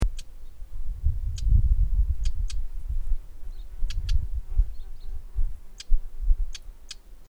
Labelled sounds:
Sedge Warbler (Acrocephalus schoenobaenus)
- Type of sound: call
- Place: Great Britain, Norfolk, England, United Kingdom
- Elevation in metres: 0
- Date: 2020-08-06 06:30